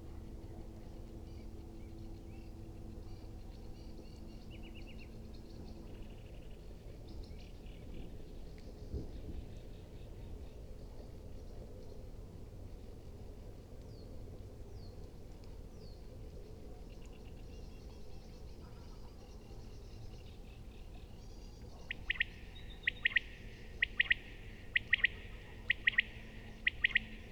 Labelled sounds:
Common Quail (Coturnix coturnix)
- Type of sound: song